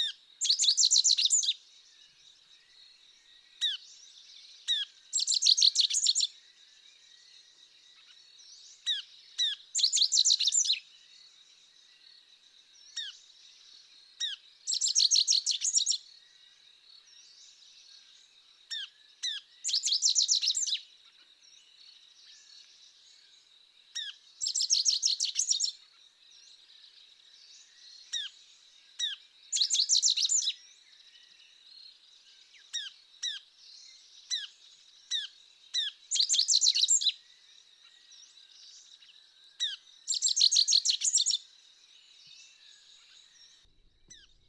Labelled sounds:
Rufous-crowned Sparrow (Aimophila ruficeps)
- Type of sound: song